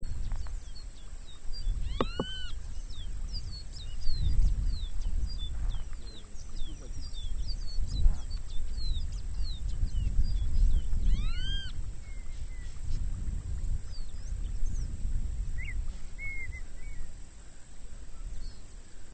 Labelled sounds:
Chestnut Seedeater (Sporophila cinnamomea)
- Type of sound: song
- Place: Ruta 40 entre 42 y 41, San Martin, Corrientes, Argentina
- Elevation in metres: 40
- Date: 2011-11-30